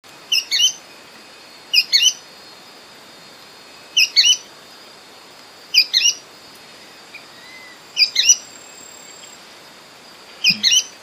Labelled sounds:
Sooty-fronted Spinetail (Synallaxis frontalis)
- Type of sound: song
- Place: Santa Rita do Novo Destino, Goiás, Chácara Jayrson, Brazil
- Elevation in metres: 500
- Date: 2018-11-17 6:51